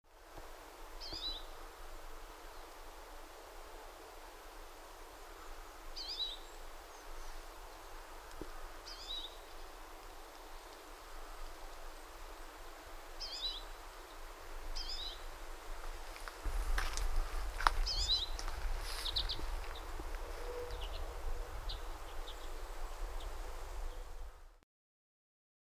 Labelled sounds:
Common Redpoll (Acanthis flammea)
- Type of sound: call
- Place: Gmina Lipowiec Kościelny (near Lipowiec Kościelny), mławski, mazowieckie, Poland
- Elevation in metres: 140
- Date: 2017-11-05 10:30